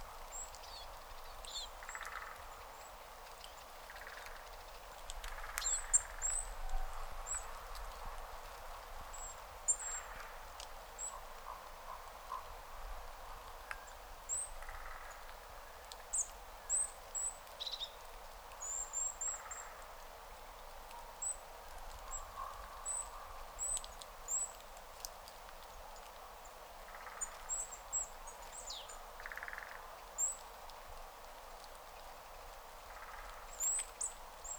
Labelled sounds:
Marsh Tit (Poecile palustris)
- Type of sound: call